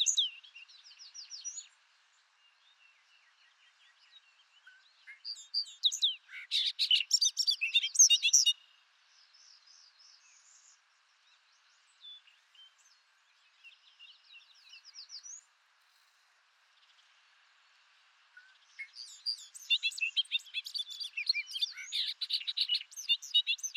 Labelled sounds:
Bobolink (Dolichonyx oryzivorus)
- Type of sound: song